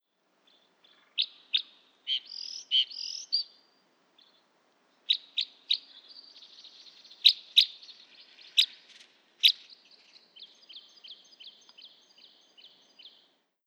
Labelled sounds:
Red Crossbill (Loxia curvirostra)
- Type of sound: flight call, song
- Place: Åsmyran, Umeå, Västerbottens län, Sweden
- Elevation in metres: 50
- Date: 2022-01-16 08:00